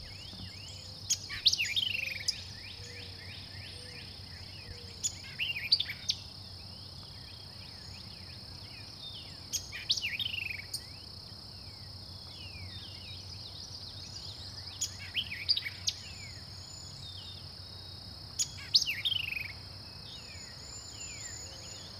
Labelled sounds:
White-eyed Vireo (Vireo griseus)
- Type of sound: song
- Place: Red River National Wildlife Refuge- Headquarters Unit, Bossier Parish, Louisiana, United States
- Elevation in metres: 50
- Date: 2014-04-19 09:32
- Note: Note DOWO intro note. Edit- Wrong location initially listed (I'd made a 2nd recording of the Stoner bird and had this briefly confused with that one) . I hear EUST in background here, too- so removing the DOWO from this list